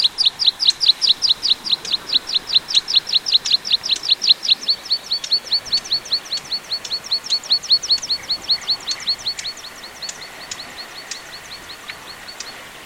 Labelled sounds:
European Rock Pipit (Anthus petrosus)
- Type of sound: song
- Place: Läskär, Torö, Sweden
- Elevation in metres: 0
- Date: 2016-05-17 08:00
- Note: This is one of a set of recordings all made in close vicininty to each other and they were all made the same morning. They are made on a small barren rock island where Rock Pipits (Anthus petrosus) are regularly noted during the breeding season. Several birds were seen and were all clearly visually identified as pipits, but they were not seen sufficiently clearly to tell if they are Meadow pipits or Rock pipits (Anthus pratensis/petrosus). Other recordings in the same set of recordings are XC345012, XC345013, XC345014, XC345015, XC345017, XC345018